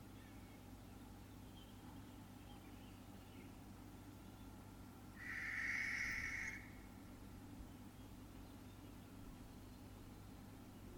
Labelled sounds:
Western Barn Owl (Tyto alba)
- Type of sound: call
- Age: adult
- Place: Great Britain (near Nafferton), East Riding of Yorkshire, England, United Kingdom
- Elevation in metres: 10
- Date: 2020-04-11 20:41
- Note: Barn owl calling from within my garden, close to my recorder